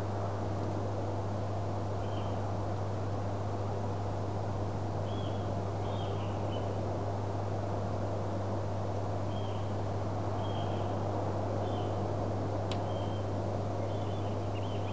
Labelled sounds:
Eurasian Oystercatcher (Haematopus ostralegus)
- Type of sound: nocturnal flight call